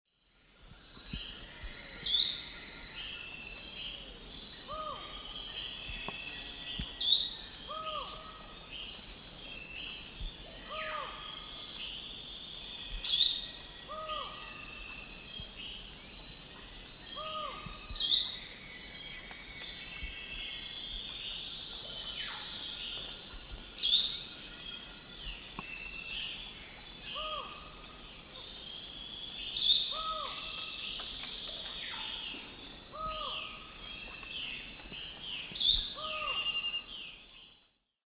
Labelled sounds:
Forest Elaenia (Myiopagis gaimardii)
- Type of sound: call
- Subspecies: gaimardii
- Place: Sucumbíos: Pañacocha, left (n) bank Río Napo, Ecuador
- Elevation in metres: 230